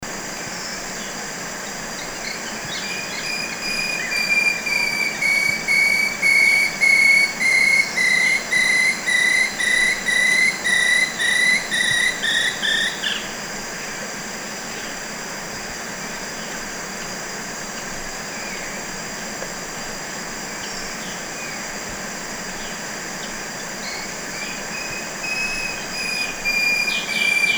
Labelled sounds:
Long-tailed Woodcreeper (Deconychura longicauda)
- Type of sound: canto
- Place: Aloj. ICMBio - Águas Claras, Parauapebas-PA, Pará, Brazil
- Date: 2017-04-06 16:10